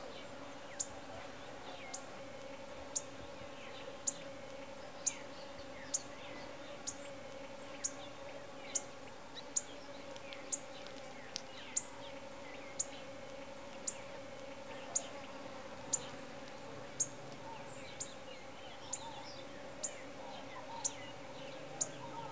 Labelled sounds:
Grey Pileated Finch (Coryphospingus pileatus)
- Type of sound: song
- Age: adult
- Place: Santa Ana (near Machuruca), Carirubana, Falcón, Venezuela
- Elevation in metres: 360
- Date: 2023-09-23 07:00